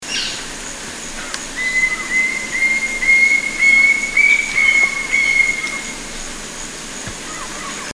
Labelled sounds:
Ringed Woodpecker (Celeus torquatus)
- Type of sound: song
- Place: Porto Velho, Rondônia, Brazil
- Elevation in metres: 100
- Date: 2012-10-27 08:00